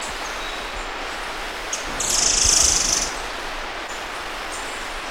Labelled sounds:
Black-fronted Tyrannulet (Phylloscartes nigrifrons)
- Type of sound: song
- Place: Lower escalera, Bolivar 200 -, Venezuela
- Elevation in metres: 1000
- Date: 1994-10-22 07:15